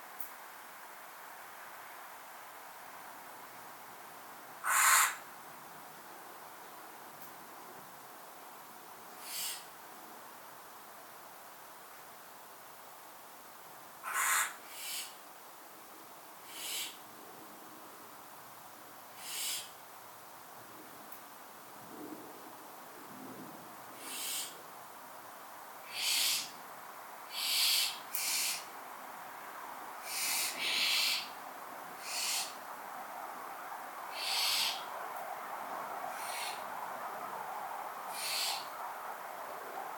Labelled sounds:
Western Barn Owl (Tyto alba)